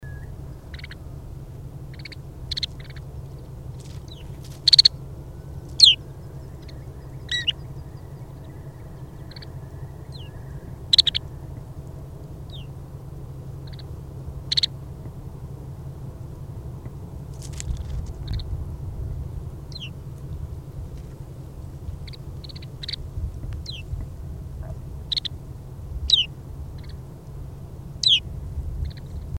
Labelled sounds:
Lapland Longspur (Calcarius lapponicus)
- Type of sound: call
- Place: Voksa, Möre og Romsdal, Norway
- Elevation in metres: 30
- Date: 2011-04-12